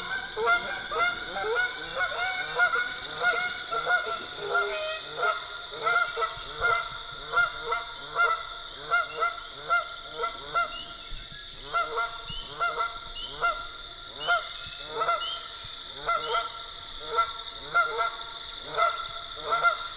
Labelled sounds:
Canada Goose (Branta canadensis)
- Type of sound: call